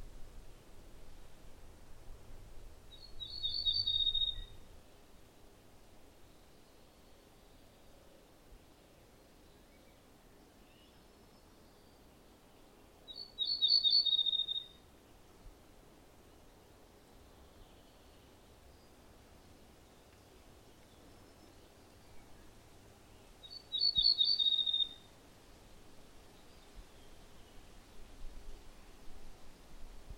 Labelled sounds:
Ortolan Bunting (Emberiza hortulana)
- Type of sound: song